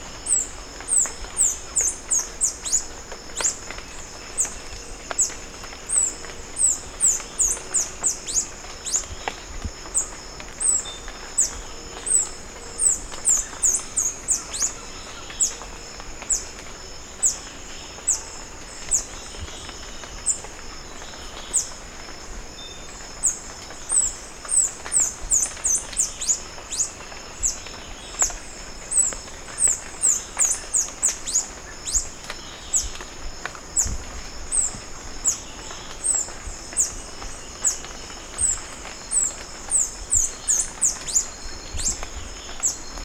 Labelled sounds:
Tapajos Hermit (Phaethornis aethopygus)
- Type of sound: song